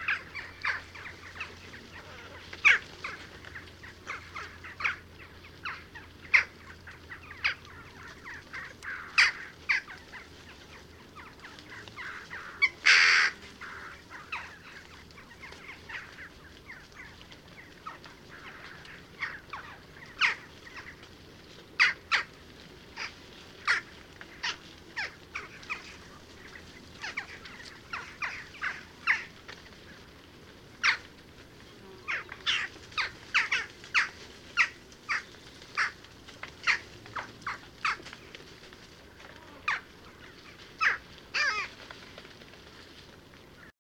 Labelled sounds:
Western Jackdaw (Coloeus monedula)
- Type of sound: call